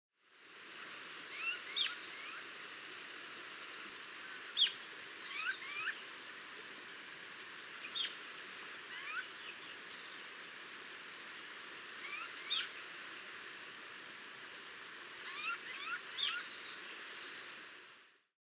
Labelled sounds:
Buff-browed Foliage-gleaner (Syndactyla rufosuperciliata)
- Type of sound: call
- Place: Potreros de Yala, Jujuy, Argentina
- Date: 2013-10-19 06:00